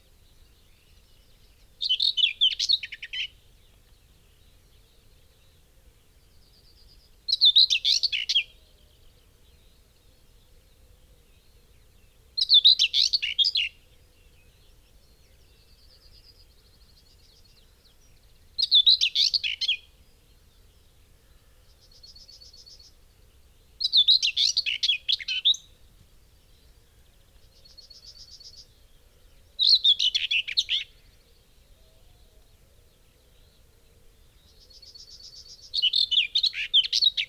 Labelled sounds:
Common Whitethroat (Curruca communis)